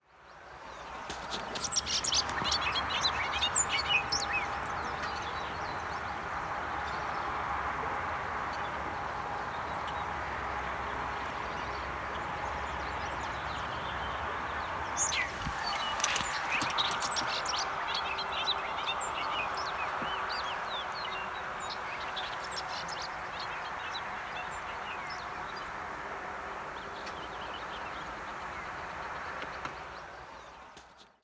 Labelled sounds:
Bobolink (Dolichonyx oryzivorus)
- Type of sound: flight call, song
- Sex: male
- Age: adult
- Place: McCall Lake and field, Boulder Cty, Colorado, United States
- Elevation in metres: 1600
- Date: 2020-05-18 7:16
- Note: Male sitting on wire above me for first phrase, flew back across field and did flight display while singing